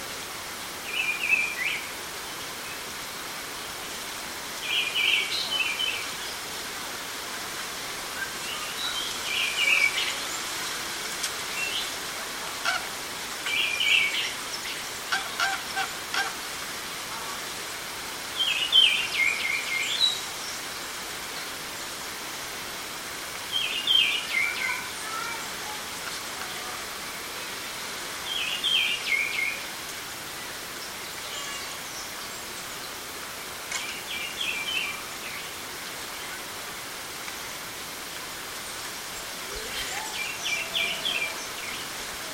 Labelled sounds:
Olive Thrush (Turdus olivaceus)
- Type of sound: song
- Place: Humansdorp, Western District, Eastern Cape, South Africa
- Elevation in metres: 200
- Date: 2017-12-12 06:00